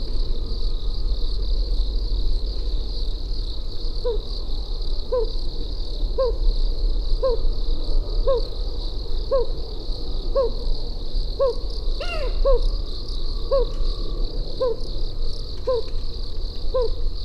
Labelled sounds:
Pallid Scops Owl (Otus brucei)